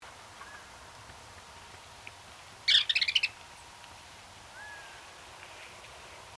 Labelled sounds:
Western Kingbird (Tyrannus verticalis)
- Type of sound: call, flight call
- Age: adult
- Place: Palo Verde Ecological Reserve, Riverside County, California, United States
- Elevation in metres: 90
- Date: 2020-04-01 09:00
- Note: About 20m away in mesquite bosque near cottonwood planting